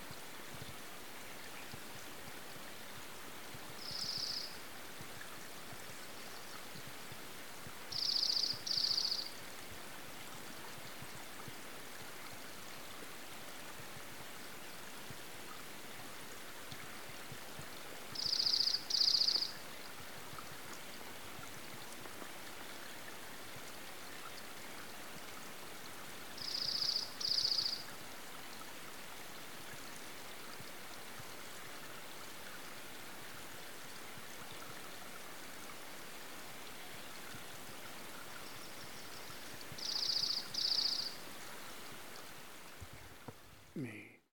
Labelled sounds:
Dark-eyed Junco (Junco hyemalis)